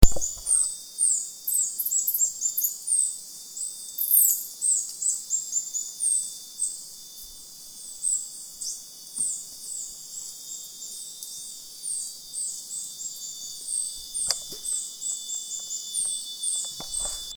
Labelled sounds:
Reddish Hermit (Phaethornis ruber)
- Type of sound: song
- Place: Purus River, Boca do Acre, State of Amazonas, Brazil
- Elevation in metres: 150
- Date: 2017-07-23 06:30
- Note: FCF02249 - Fonoteca Casa da Floresta